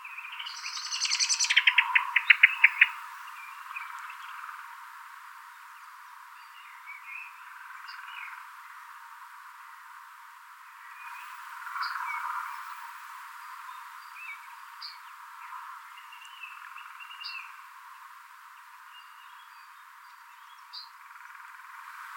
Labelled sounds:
Yellowhammer (Emberiza citrinella)
- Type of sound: call, song
- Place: Bobingen / Schwettinger -in Bayern, Germany
- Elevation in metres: 516
- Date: 2020-03-08 09:30